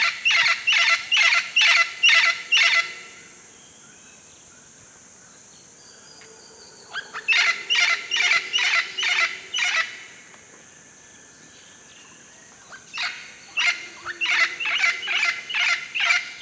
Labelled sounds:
Red-lored Amazon (Amazona autumnalis)
- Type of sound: call, flight call
- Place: Achiote Road, Colón Province, Panama
- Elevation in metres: 30
- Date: 2019-01-26 09:00